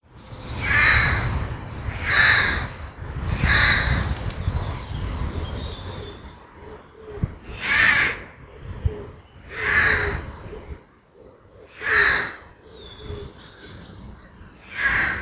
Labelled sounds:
Eurasian Jay (Garrulus glandarius)
- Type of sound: call, song
- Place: Watermael-Boitsfort, Brussels, Belgium
- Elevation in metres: 100
- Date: 2014-03-08 10:00